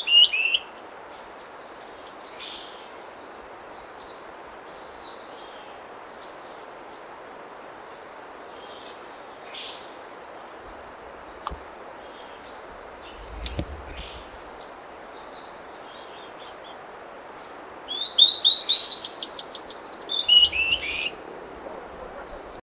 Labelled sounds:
Bicolored Antbird (Gymnopithys bicolor)
- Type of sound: song